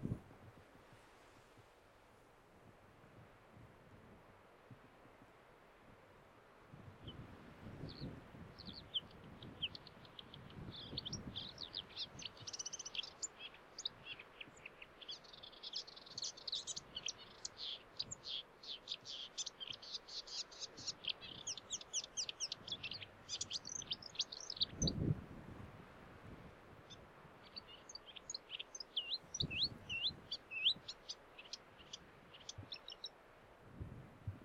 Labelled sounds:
Marsh Warbler (Acrocephalus palustris)
- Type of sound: song